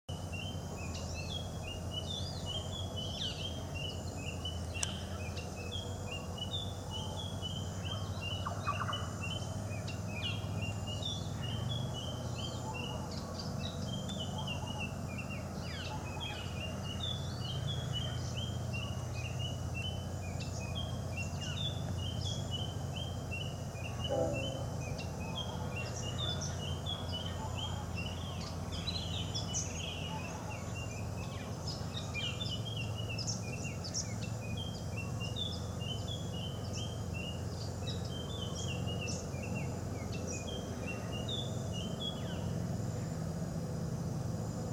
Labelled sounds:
Large-billed Gerygone (Gerygone magnirostris)
- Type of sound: song
- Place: Innisfail, Queensland, Australia
- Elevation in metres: 10
- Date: 2014-07-09 09:30
- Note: Loudened 300%